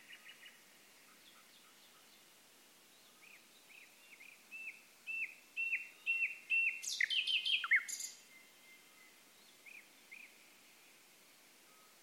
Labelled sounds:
Common Nightingale (Luscinia megarhynchos)
- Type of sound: song